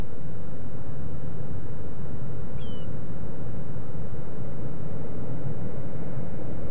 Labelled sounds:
European Golden Plover (Pluvialis apricaria)
- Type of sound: nocturnal flight call
- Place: Tacumshane, Wexford, County Wexford, Ireland
- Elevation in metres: 0
- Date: 2021-12-23 22:00